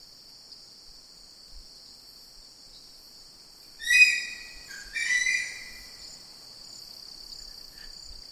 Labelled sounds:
Dusky Megapode (Megapodius freycinet)
- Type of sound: call
- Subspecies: quoyii
- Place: Jalan Logging Besar, East Morotai, Morotai Island, North Maluku, Indonesia
- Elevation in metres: 790
- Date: 2014-07-07 12:07
- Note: Same bird as XC195372. In logged forest